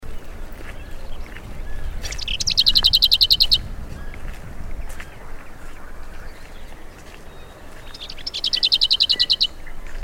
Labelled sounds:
Lesser Whitethroat (Curruca curruca)
- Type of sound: song
- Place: Tähtvere Parish, Tartu maakond, Estonia
- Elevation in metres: 30
- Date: 2016-05-07 08:00